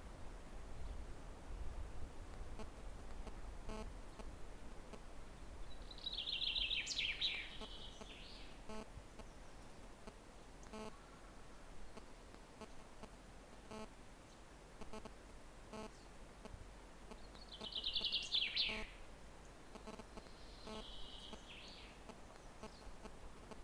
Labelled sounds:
Common Chaffinch (Fringilla coelebs)
- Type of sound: song